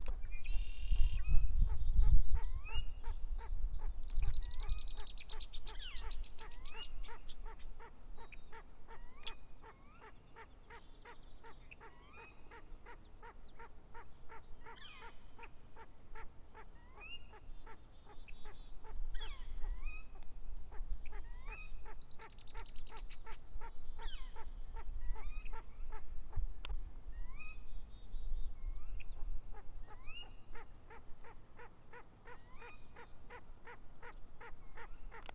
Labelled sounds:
Ring-necked Duck (Aythya collaris)
- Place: Duck Lake, near Wynndel, Central Kootenay, British Columbia, Canada
- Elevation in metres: 550
- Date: 2021-05-12 05:23
- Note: Swamp with exposed water as well as extensive reed beds, adjacent to large lake. No mods to recording. Bird, not seen, was low to ground. Suspect very common species with which I am just not familiar...bread and butter to anyone who regularly haunts such locations, I expect